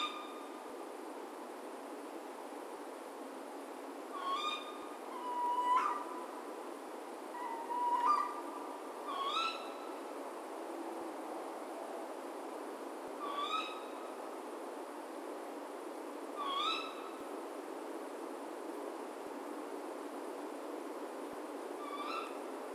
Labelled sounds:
Tawny Owl (Strix aluco)